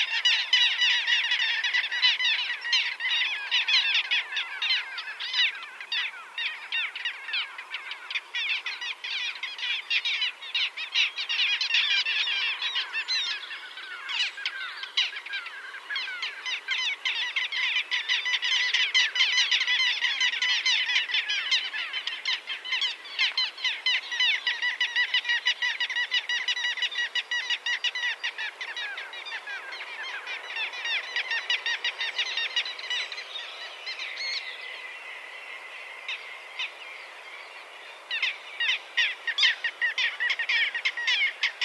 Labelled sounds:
Little Gull (Hydrocoloeus minutus)